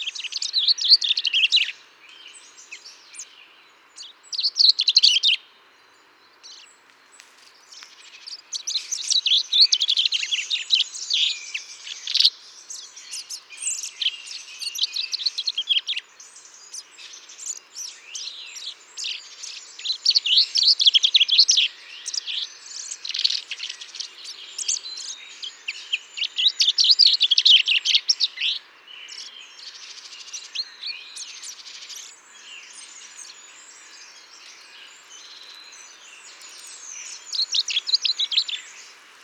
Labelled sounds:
Common Chaffinch (Fringilla coelebs)
- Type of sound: song